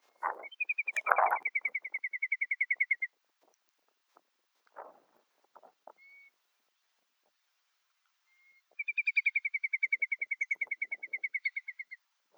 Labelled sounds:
Eurasian Whimbrel (Numenius phaeopus)
- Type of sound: call
- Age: adult
- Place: Súðavíkurhreppur, Iceland
- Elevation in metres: 460
- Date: 2023-07-03 17:00